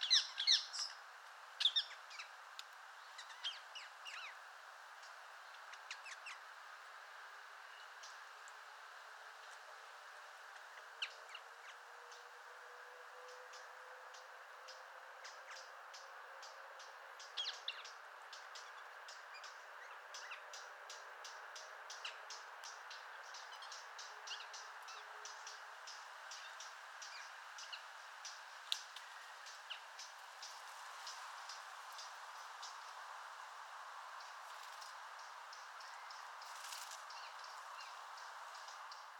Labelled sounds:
Rose-ringed Parakeet (Psittacula krameri)
- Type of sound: call